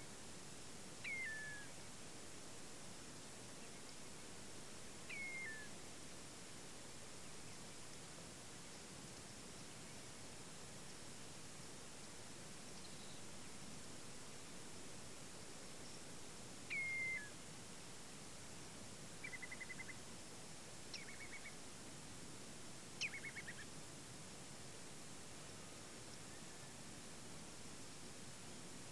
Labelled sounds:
Common Redshank (Tringa totanus)
- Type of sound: nocturnal flight call